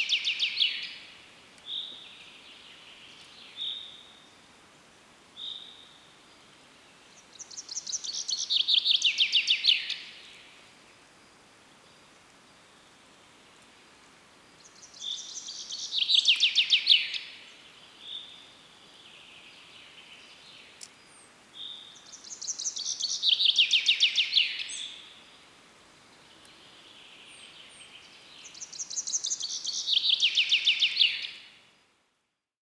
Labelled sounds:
Common Chaffinch (Fringilla coelebs)
- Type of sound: song